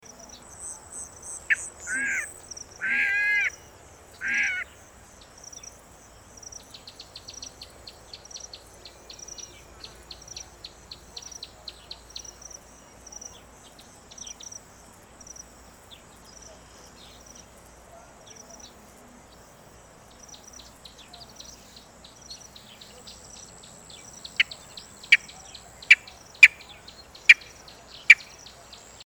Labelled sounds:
African Crake (Crecopsis egregia)
- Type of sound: call
- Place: Kamfinsa Area, Copperbelt Province, Zambia
- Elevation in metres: 1200
- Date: 2024-02-03 17:00
- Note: Attracted with PB; very closeby; aggitated response to PB?